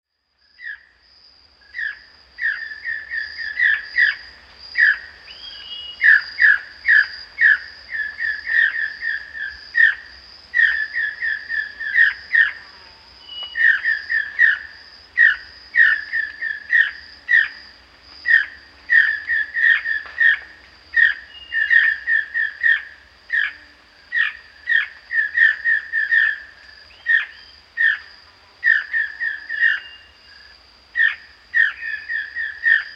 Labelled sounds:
Great Antshrike (Taraba major)
- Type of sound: song
- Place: Henri Pittier Nat. Park, Venezuela
- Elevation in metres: 1200